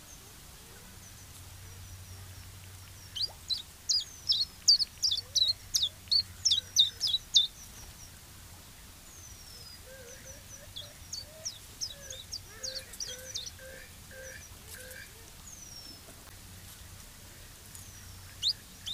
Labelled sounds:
Common Chiffchaff (Phylloscopus collybita)